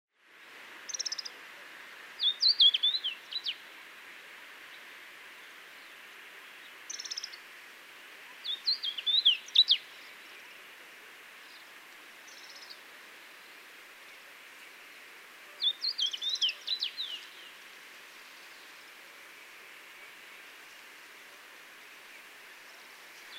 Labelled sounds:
Himalayan Beautiful Rosefinch (Carpodacus pulcherrimus)